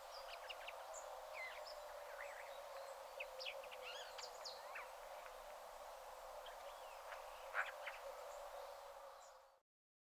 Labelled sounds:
Eurasian Jay (Garrulus glandarius)